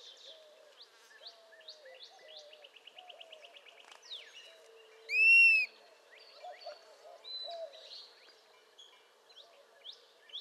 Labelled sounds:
Dusky-capped Flycatcher (Myiarchus tuberculifer)
- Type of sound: call